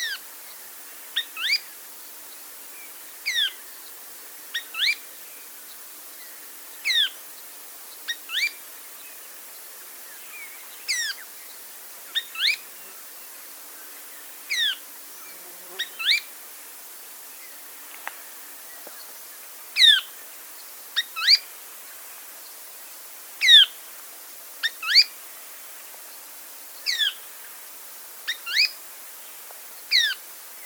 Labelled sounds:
Plain-crowned Spinetail (Synallaxis gujanensis)
- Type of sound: song